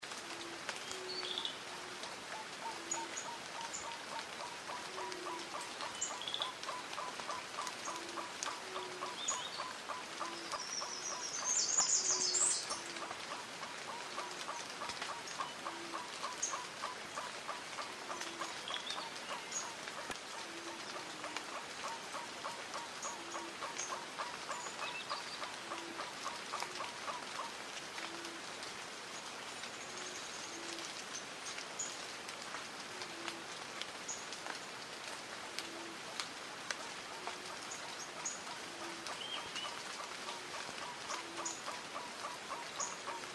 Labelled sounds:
Bearded Guan (Penelope barbata)
- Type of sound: alarm call
- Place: Carretera El Cisne - Ambocas, Loja, Ecuador
- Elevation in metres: 1800
- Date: 2010-12-26 10:30